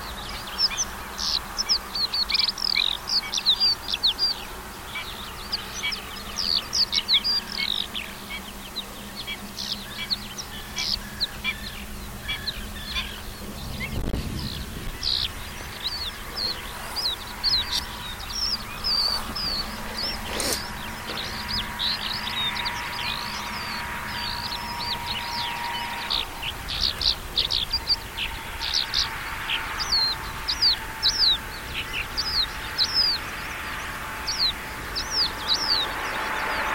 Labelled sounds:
Oriental Skylark (Alauda gulgula)
- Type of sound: song
- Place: Koko Nur, QingHai Lake, Qinghai province, China
- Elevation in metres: 3200
- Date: 2014-07-02 09:00